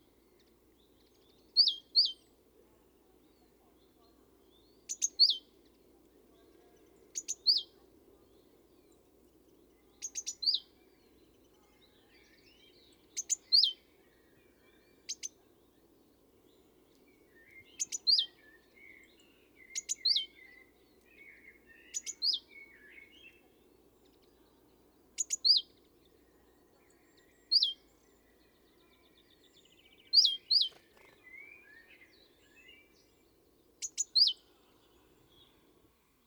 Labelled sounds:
Great Tit (Parus major)